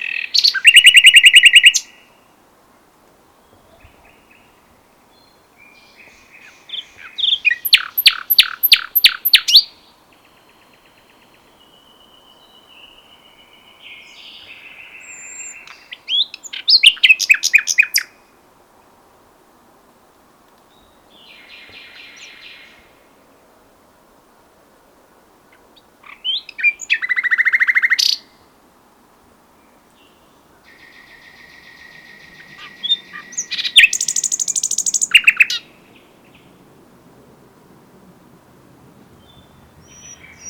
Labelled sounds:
Common Nightingale (Luscinia megarhynchos)
- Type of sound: song